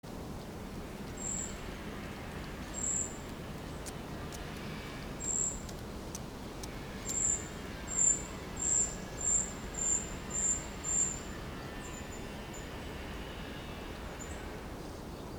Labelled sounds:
Eurasian Treecreeper (Certhia familiaris)
- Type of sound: call
- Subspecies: familiaris
- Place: Cheboksary, gorod Cheboksary, Chuvash Republic, Russian Federation
- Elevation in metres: 160
- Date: 2019-09-01 16:30